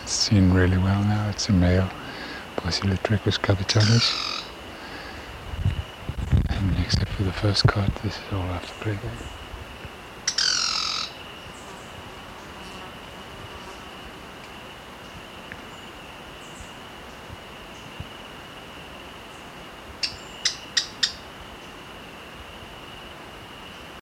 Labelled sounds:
Black-and-white Tody-Flycatcher (Poecilotriccus capitalis)
- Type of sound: call